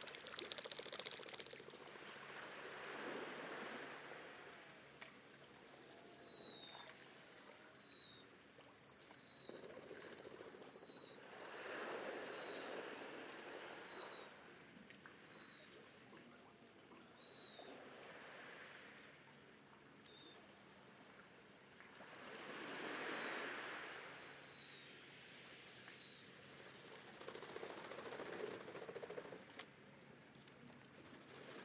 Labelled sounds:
Black Guillemot (Cepphus grylle)